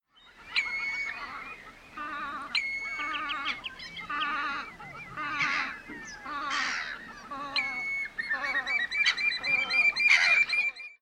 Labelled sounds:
Velvet Scoter (Melanitta fusca)
- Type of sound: flight call
- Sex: female
- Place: Lövöbådan, Västerbottens län, Sweden
- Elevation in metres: 0
- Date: 2020-05-08 06:00